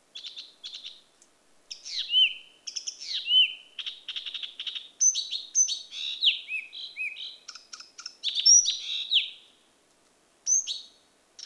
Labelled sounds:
Blyth's Reed Warbler (Acrocephalus dumetorum)